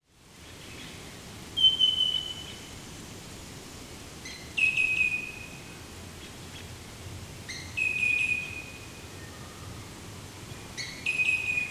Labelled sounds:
Crimson Rosella (Platycercus elegans)
- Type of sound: call
- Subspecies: fleurieuensis
- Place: Lenswood, Adelaide Hills Council, South Australia, Australia
- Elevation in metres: 600
- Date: 2020-07-20 15:30
- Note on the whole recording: One of the two subspecies (fleurieuensis and subadelaidae) collectively known as 'Adelaide Rosella'